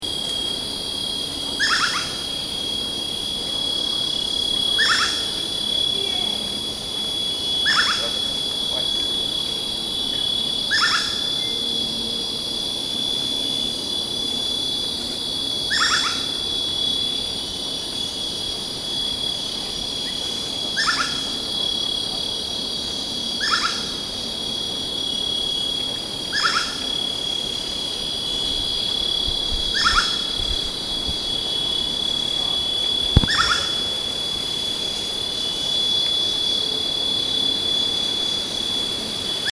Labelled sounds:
Great Slaty Woodpecker (Mulleripicus pulverulentus)
- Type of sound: call
- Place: Bukit Timah Nature Reserve, Singapore
- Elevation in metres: 70
- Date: 2018-05-05 13:30